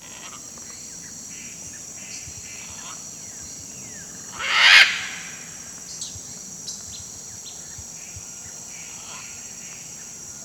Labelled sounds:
Red-and-green Macaw (Ara chloropterus)
- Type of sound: call
- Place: Carajás, Aguas Claras area, Pará, Brazil
- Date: 2005-01-13 17:30
- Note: ID certainty 100%. (Archiv. tape 353 side B track 25 seq. A)